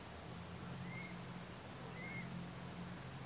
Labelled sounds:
Little Grebe (Tachybaptus ruficollis)
- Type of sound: nocturnal flight call
- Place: Acquapendente, Italy
- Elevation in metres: 400
- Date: 2024-03-22 22:48